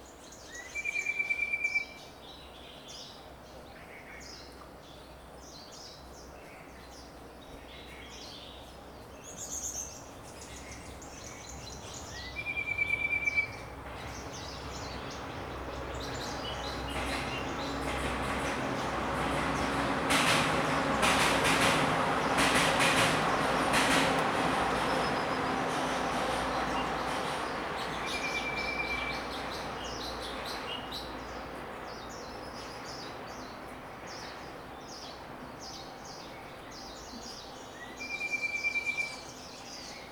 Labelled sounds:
Rufous-capped Babbler (Cyanoderma ruficeps)